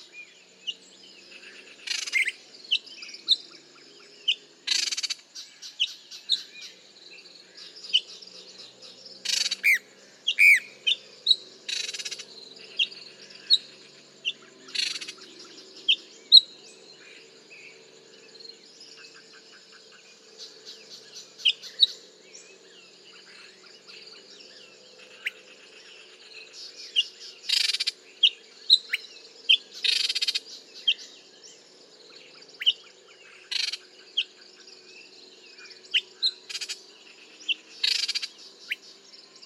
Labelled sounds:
Streak-backed Oriole (Icterus pustulatus)
- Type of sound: dawn song